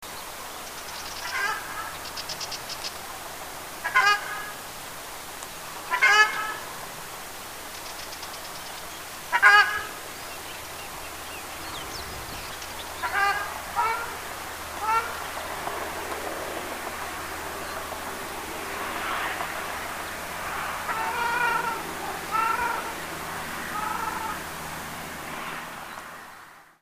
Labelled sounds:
Ruddy Shelduck (Tadorna ferruginea)
- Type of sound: flight call
- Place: Barranco de la Torre, Fuerteventura, Spain
- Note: A pair in flight